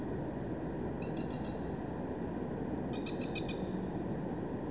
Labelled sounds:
Common Moorhen (Gallinula chloropus)
- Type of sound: nocturnal flight call
- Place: Cimetière du Père Lachaise, France
- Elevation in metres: 90
- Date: 2024-01-07 02:49